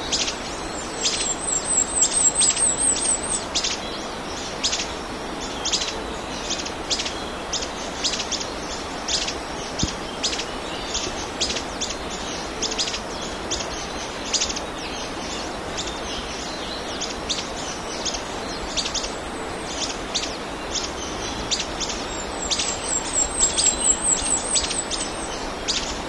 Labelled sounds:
Brown-capped Whitestart (Myioborus brunniceps)
- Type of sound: song